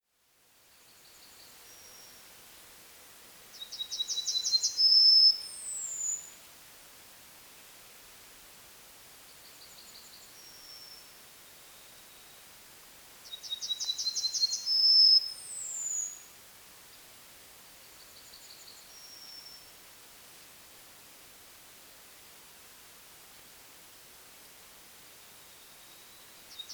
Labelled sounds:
Yellowhammer (Emberiza citrinella)
- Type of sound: song
- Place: Gmina Wyry (near Wyry), Powiat mikołowski, śląskie, Poland
- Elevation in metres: 260
- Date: 2019-07-03 20:25
- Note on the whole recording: Mostly coniferous forest, high pass filter 3000 Hz 6 dB, ZOOM H1n